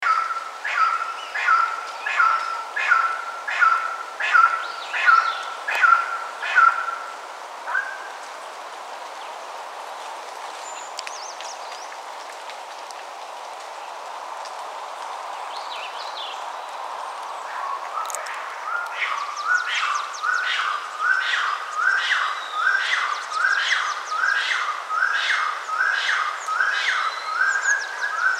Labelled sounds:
Long-tailed Wood Partridge (Dendrortyx macroura)
- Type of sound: song
- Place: NE slope Volcan de Fuego, Jalisco, Mexico
- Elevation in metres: 2200
- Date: 2015-04-05 10:11